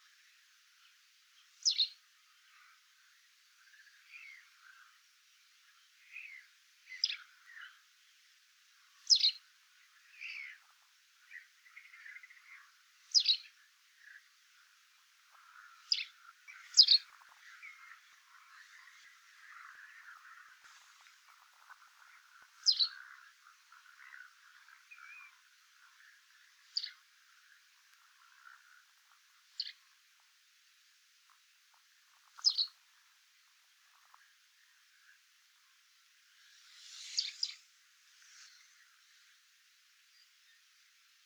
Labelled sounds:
White Wagtail (Motacilla alba)
- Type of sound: call
- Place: Tienhoven, Maarssen, Utrecht, Netherlands
- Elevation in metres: 0
- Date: 2017-06-10 14:50